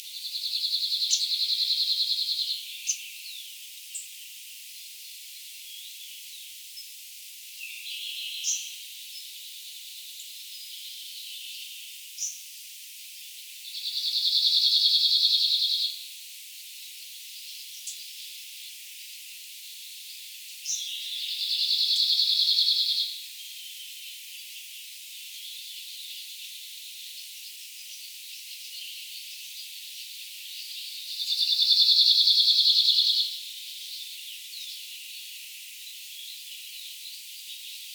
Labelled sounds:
Arctic Warbler (Phylloscopus borealis)
- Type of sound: song
- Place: Baikal Ringing Station, Tankhoy, Irkutsk, Russian Federation
- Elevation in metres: 440
- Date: 2018-06-06 20:06